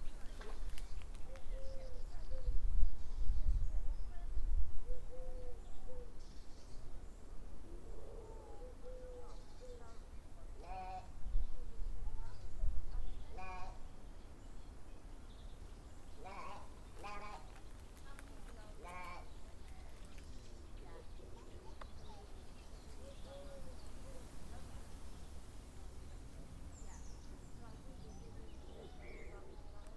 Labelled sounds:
Little Egret (Egretta garzetta)
- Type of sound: begging call